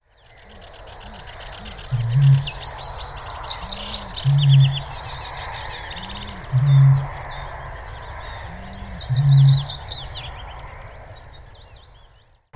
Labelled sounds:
Eurasian Bittern (Botaurus stellaris)
- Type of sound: song
- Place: Jönköping, Jönköpings län, Sweden
- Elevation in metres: 150
- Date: 2021-05-08 08:00